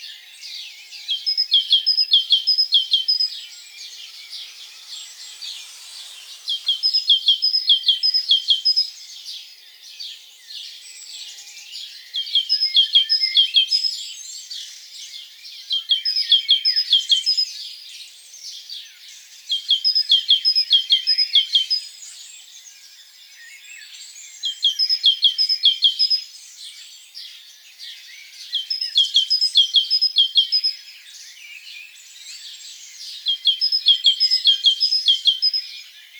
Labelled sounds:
Great Tit (Parus major)
- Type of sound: song